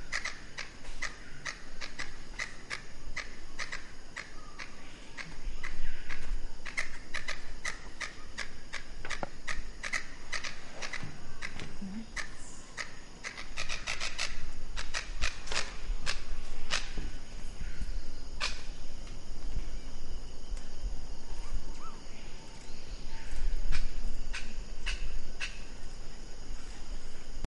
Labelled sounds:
Red-necked Aracari (Pteroglossus bitorquatus)
- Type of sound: song